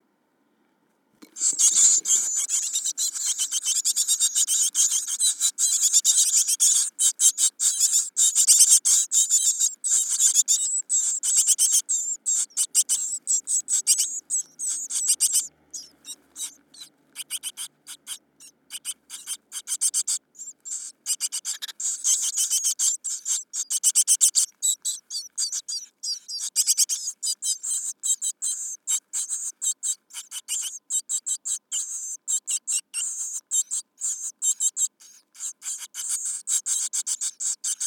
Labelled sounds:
Great Tit (Parus major)
- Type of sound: begging call, hatchling or nestling
- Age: nestling
- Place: Newcastle upon Tyne, Tyne and Wear, England, United Kingdom
- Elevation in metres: 90
- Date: 2000-05-31 07:30
- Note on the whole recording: feeding visit, young 13 days old; very close, mic in nest box, unprocessed